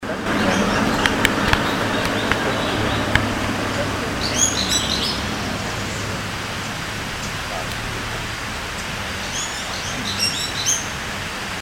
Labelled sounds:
Crested Ant Tanager (Habia cristata)
- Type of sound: song
- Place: Libano, Colombia
- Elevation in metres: 1800
- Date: 2011-04-05 08:00